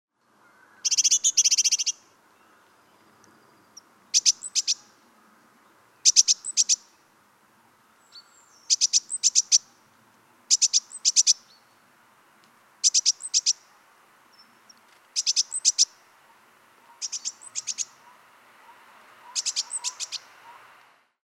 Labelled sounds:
Great Tit (Parus major)
- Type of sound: call
- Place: Kalmthout, Antwerpen, Vlaanderen, Belgium
- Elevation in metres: 20
- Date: 2018-01-30 10:00